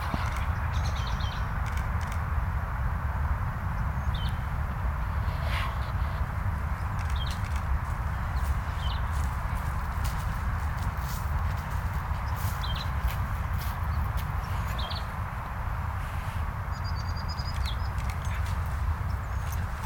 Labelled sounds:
Rufous-naped Tit (Periparus rufonuchalis)
- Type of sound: call
- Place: Tashkent, Tashkent Region, Uzbekistan
- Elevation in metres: 460
- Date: 2022-01-12 10:30